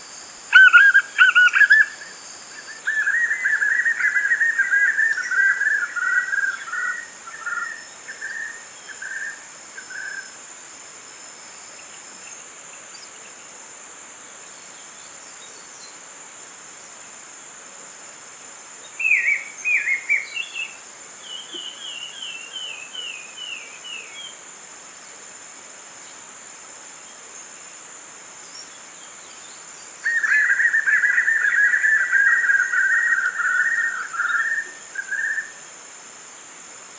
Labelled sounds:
White-eared Puffbird (Nystalus chacuru)
- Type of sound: song
- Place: Santa Rita do Novo Destino, Goiás, Chácara Jayrson, Brazil
- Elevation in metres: 500
- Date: 2022-05-04 9:32